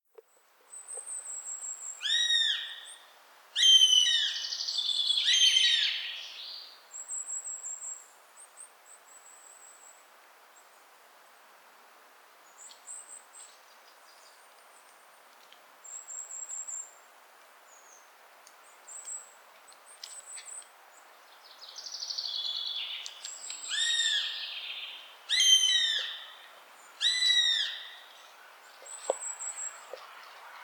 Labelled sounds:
Northern Goshawk (Accipiter gentilis)
- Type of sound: begging call, call
- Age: juvenile
- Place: Gilze, Gilze en Rijen, Noord-Brabant, Netherlands
- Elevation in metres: 10
- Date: 2017-07-11 11:30
- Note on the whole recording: This sound came out a forest, first I thouht It was a commen buzzard, but the call in the middle of the track (40 sec) is more like the northern goshawk, What do you think?